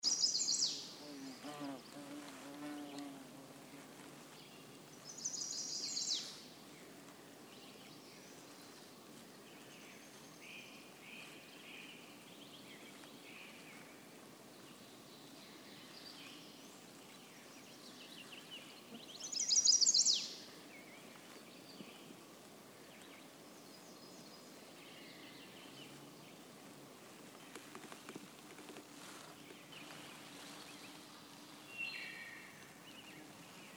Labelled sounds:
Chestnut-sided Warbler (Setophaga pensylvanica)
- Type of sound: song
- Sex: male
- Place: Hector (near Burdett), Schuyler County, New York, United States
- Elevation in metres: 550
- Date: 2020-05-22 13:00